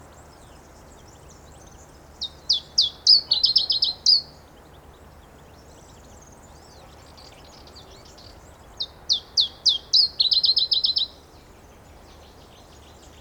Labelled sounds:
Iberian Chiffchaff (Phylloscopus ibericus)
- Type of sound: song
- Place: Ribeira do Almargem, Tavira, Faro, Portugal
- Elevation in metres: 0
- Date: 2020-04-08 08:00